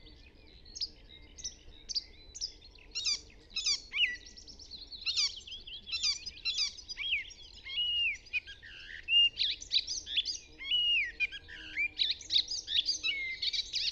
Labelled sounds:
Icterine Warbler (Hippolais icterina)
- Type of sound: imitation, song
- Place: Mörby slottsruin, Rimbo, Uppland, Sweden
- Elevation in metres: 20
- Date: 2023-05-27 06:25
- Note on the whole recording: SNR 59dB(ISO/ITU). Obs på Artportalen